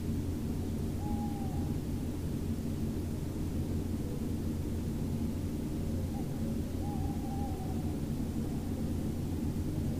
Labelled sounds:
Tawny Owl (Strix aluco)
- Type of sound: call
- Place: Loosbroek, Bernheze, Noord-Brabant, Netherlands
- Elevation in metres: 10
- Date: 2021-05-02 00:21